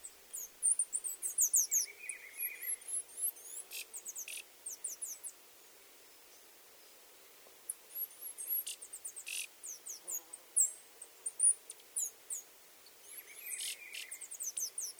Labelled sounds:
Brassy-breasted Tanager (Tangara desmaresti)